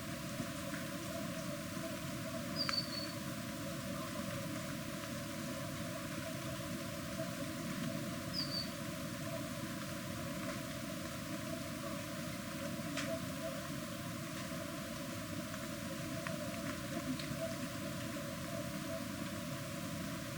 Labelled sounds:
Common Blackbird (Turdus merula)